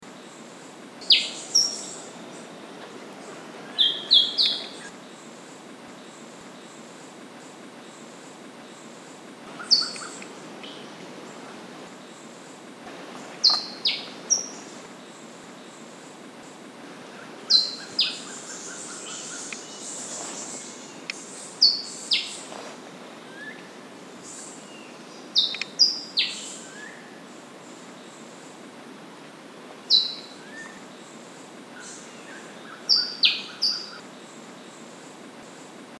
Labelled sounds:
Smoky Robin (Peneothello cryptoleuca)
- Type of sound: call
- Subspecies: cryptoleuca
- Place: Arfak Mountain Trek, near Mokwan Village, West Papua >1800m (approx), Indonesia
- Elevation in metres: 2400
- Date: 2013-08-06 08:51